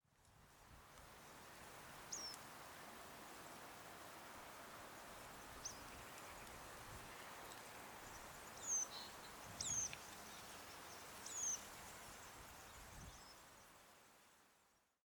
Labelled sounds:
Red-throated Pipit (Anthus cervinus)
- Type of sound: flight call
- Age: adult
- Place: Sentina Natural Regional Reserve, San Benedetto del Tronto, AP, Italy
- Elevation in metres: 0
- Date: 2024-04-28 12:00
- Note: SNR 22dB (ISO/ITU) Four individuals feeding in a field together with Yellow wagtails